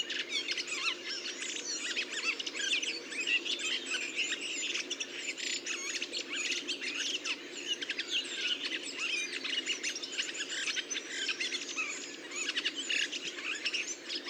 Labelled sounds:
Redwing (Turdus iliacus)
- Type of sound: song